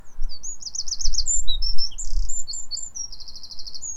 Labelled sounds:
Eurasian Wren (Troglodytes troglodytes)
- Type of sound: song
- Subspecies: troglodytes
- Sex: male
- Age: adult
- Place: Sully, Vale of Glamorgan, Wales, United Kingdom
- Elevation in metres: 0
- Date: 2017-06-29 11:30